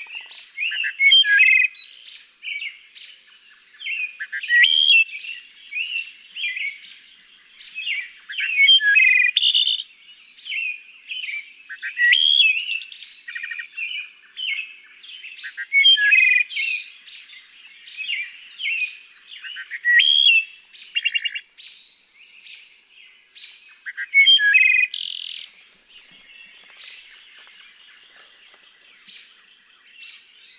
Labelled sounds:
Wood Thrush (Hylocichla mustelina)
- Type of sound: dawn song